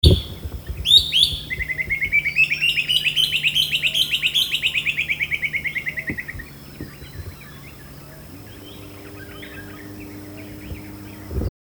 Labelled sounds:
Malaysian Hawk-Cuckoo (Hierococcyx fugax)
- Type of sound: song
- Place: Keningau, Bahagian Pedalaman, Sabah, Malaysia
- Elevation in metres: 1100
- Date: 2019-02-24 07:30
- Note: Recorder: Zoom H5 Microphone: Zoom SSH-6 Stereo Condenser Microphone